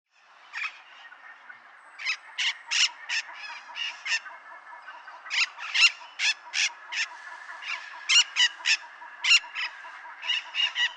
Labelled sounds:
Slender-billed Parakeet (Enicognathus leptorhynchus)
- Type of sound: call
- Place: PN Puyehue-Aguas Calientes, X Región, Chile
- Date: 2018-12-02 19:30